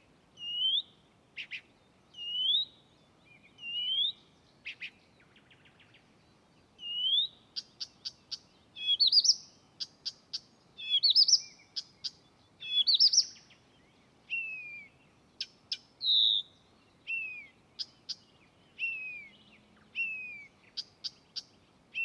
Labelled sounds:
Blyth's Reed Warbler (Acrocephalus dumetorum)
- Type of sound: song